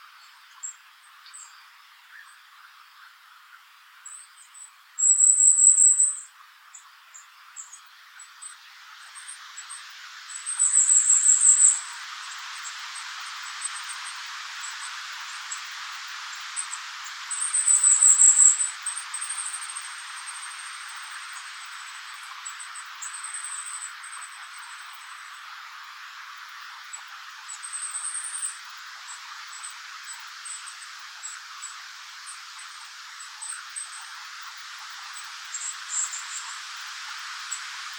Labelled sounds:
Long-tailed Tit (Aegithalos caudatus)
- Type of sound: call